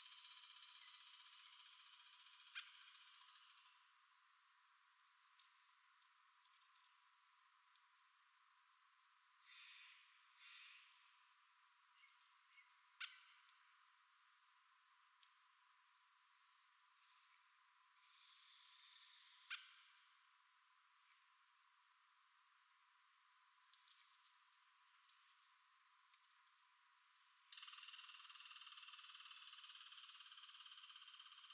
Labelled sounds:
Cooper's Hawk (Accipiter cooperii)